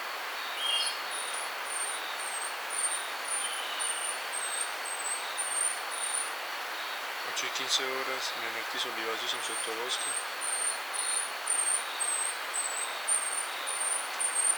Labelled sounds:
Olive-striped Flycatcher (Mionectes olivaceus)
- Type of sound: song
- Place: Alto Bonito, Cañón del río Barbas, Vereda Cruces, Filandia, Quindío, Colombia
- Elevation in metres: 1850
- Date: 2008-01-15 08:15
- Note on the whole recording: ID accurancy: 100%. Habitat: Understory of low montane humid forest. Code: OHM021A_2329 Mionectes olivaceus. Equipment: Marantz PMD 222 with Sennheiser ME 66, TDK 60 SA-II